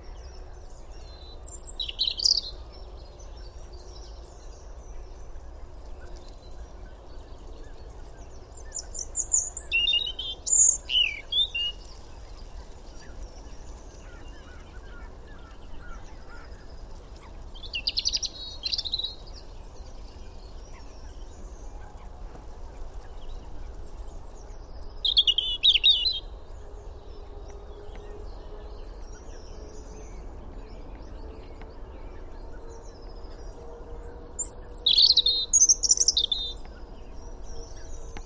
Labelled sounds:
European Robin (Erithacus rubecula)
- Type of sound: song